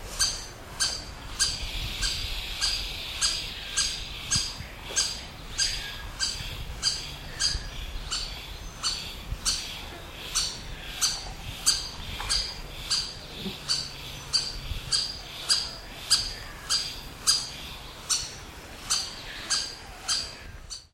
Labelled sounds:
Paradise Jacamar (Galbula dea)
- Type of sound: call
- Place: Rio Grande forest reserve, Bolívar, Venezuela
- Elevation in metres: 160
- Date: 2015-02-07 00:00